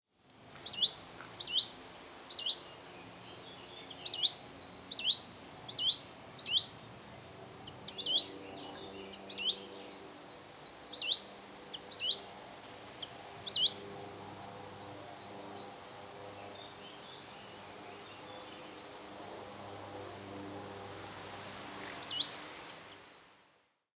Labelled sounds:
Common Chiffchaff (Phylloscopus collybita)
- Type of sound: aberrant, call
- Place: Colomiers, Haute-Garonne, Occitanie, France
- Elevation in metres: 160
- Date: 2024-04-17 16:10